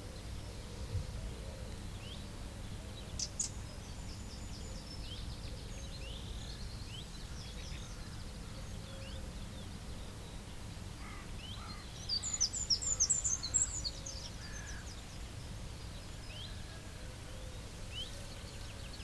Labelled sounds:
Common Chiffchaff (Phylloscopus collybita)